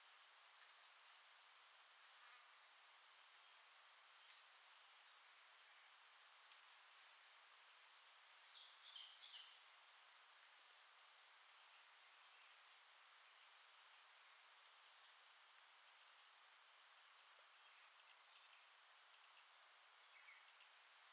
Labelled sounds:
Andaman Serpent Eagle (Spilornis elgini)
- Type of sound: flight call